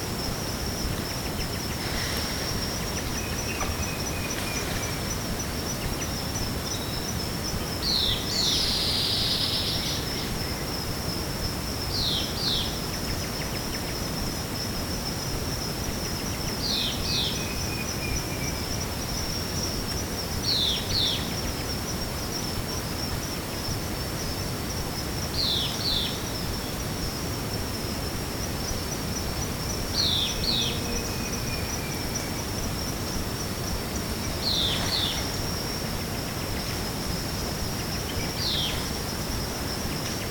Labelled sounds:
Euler's Flycatcher (Lathrotriccus euleri)